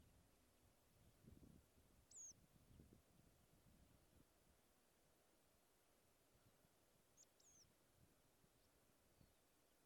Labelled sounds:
Red-throated Pipit (Anthus cervinus)
- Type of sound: flight call
- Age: adult
- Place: Besh Barmag, Azerbaijan
- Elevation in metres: -10
- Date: 2019-10-29 11:00
- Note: Bird flew over during a visible migration watch